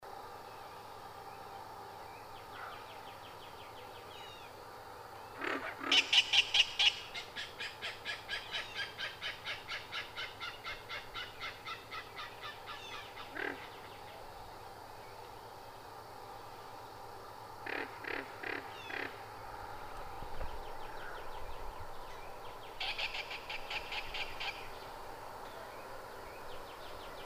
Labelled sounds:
Least Bittern (Ixobrychus exilis)
- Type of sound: call
- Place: Bailey Tract, Sanibel Island, Lee, Florida, United States
- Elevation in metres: 0
- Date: 2016-02-22 06:31
- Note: Spartina marsh, heard several times in the half hour before sunrise, two separate birds, no more calls heard after sunrise, call seemed to set off the Virginia Rail